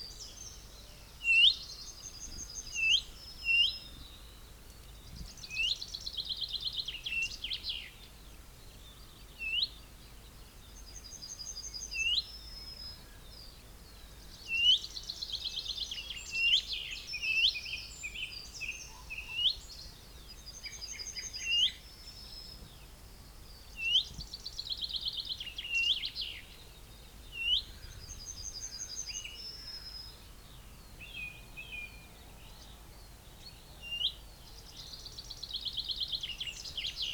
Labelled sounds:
Willow Warbler (Phylloscopus trochilus)
- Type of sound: call